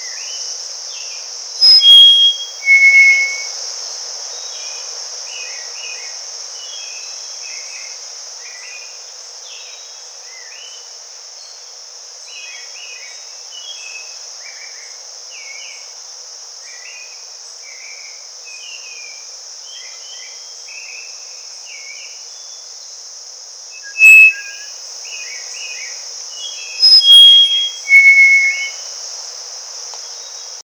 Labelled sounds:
Black-faced Solitaire (Myadestes melanops)
- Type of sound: song